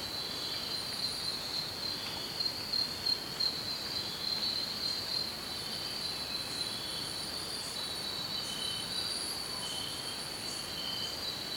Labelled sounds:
Wattled Guan (Aburria aburri)
- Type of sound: song